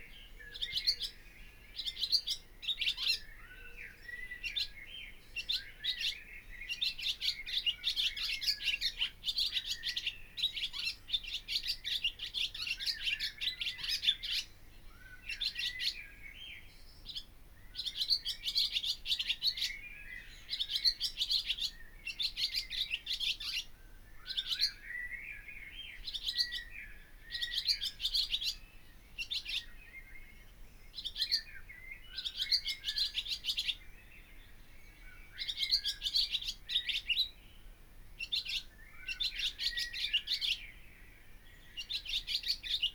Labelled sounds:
Barn Swallow (Hirundo rustica)
- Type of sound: song